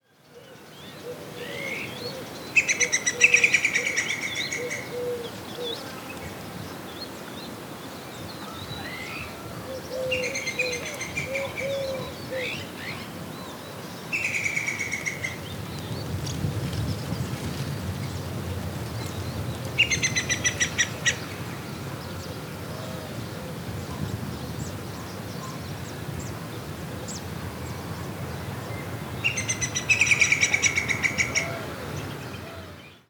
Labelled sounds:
Iberian Green Woodpecker (Picus sharpei)
- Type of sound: call
- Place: Luz de Tavira (near Moncarapacho), Tavira, Faro District, Portugal
- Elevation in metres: 10
- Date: 2022-05-14 11:58